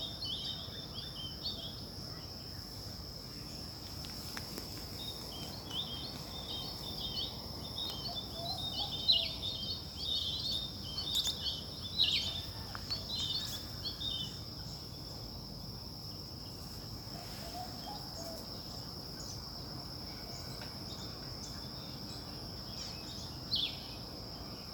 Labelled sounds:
Chestnut-breasted Mannikin (Lonchura castaneothorax)